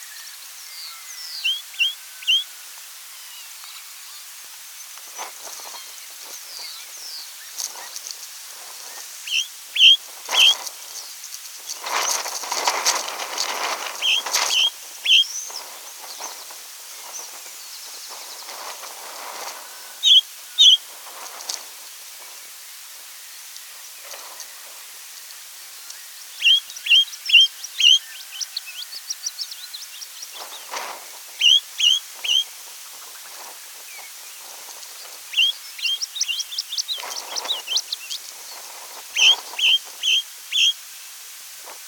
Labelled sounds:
Ring Ouzel (Turdus torquatus)
- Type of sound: song
- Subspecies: torquatus
- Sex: male
- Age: adult
- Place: Ryedale District (near Thorgill), North Yorkshire, England, United Kingdom
- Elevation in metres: 260
- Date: 2018-05-10 12:30
- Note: This male is singing the Rosedale Type 1 (homologous) simple song and mixing this with the Type 2 form. The Type 1 appears in the repertoire in both plain and modulated form. This bird is the father of recording XC694197